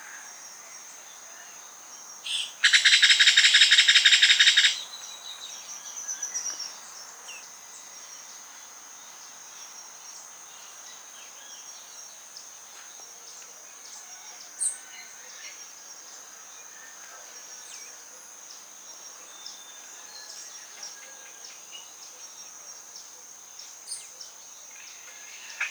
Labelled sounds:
Ringed Kingfisher (Megaceryle torquata)
- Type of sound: call